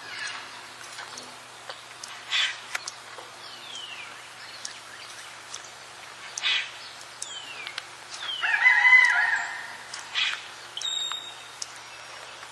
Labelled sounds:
Common Grackle (Quiscalus quiscula)
- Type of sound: song